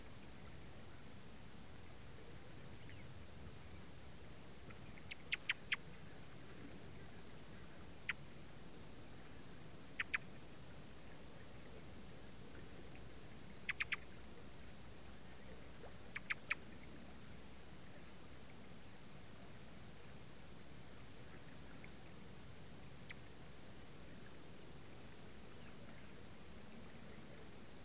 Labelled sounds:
Song Thrush (Turdus philomelos)
- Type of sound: alarm call, low
- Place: Barleycove, County Cork, Ireland
- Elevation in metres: 0
- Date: 2022-12-09 08:00